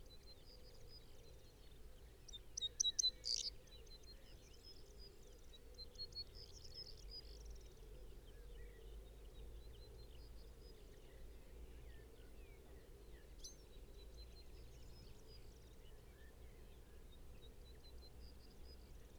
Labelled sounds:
Corn Bunting (Emberiza calandra)
- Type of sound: song
- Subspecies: calandra
- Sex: male
- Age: adult
- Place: Ryedale District (near West Lutton), North Yorkshire, England, United Kingdom
- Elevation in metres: 100
- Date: 2022-06-02 06:54